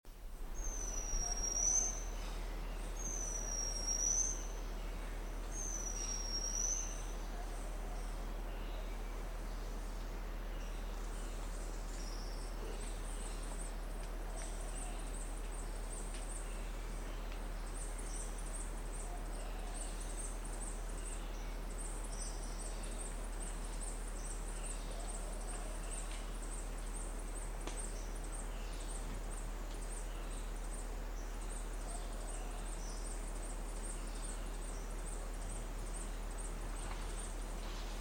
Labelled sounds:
Andean Laniisoma (Laniisoma buckleyi)